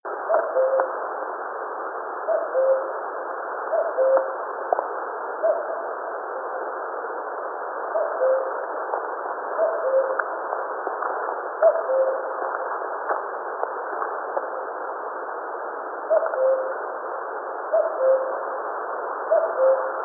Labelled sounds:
Common Cuckoo (Cuculus canorus)
- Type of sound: call
- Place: Méritein, Pyrénées-Atlantiques, Aquitaine, France
- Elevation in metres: 140
- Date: 2012-06-15 10:30